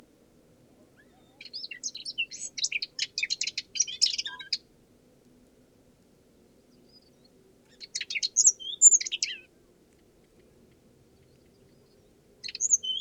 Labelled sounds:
Subalpine Warbler (Sylvia cantillans)
- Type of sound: song
- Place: Plan-d'Aups-Sainte-Baume, Var, Provence-Alpes-Côte d'Azur, France
- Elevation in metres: 950
- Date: 2018-04-15 12:30